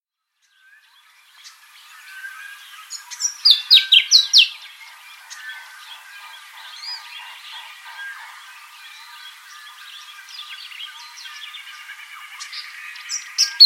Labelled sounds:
Grey Sunbird (Cyanomitra veroxii)
- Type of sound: call
- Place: Southwell, near Kenton on Sea, Eastern Cape, South Africa
- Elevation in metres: 200
- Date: 2016-11-19 07:01